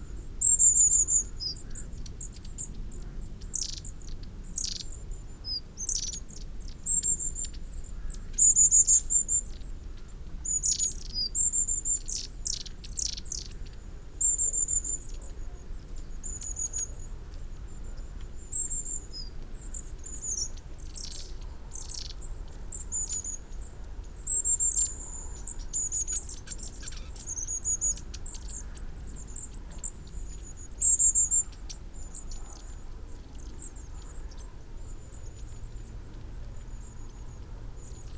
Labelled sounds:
Long-tailed Tit (Aegithalos caudatus)
- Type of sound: call